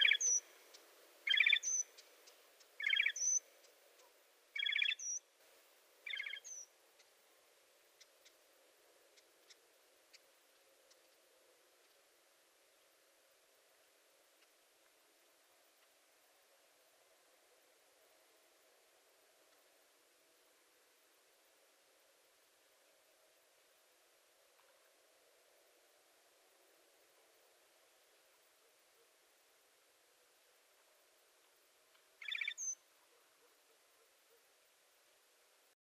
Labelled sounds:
Loggerhead Shrike (Lanius ludovicianus)
- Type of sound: song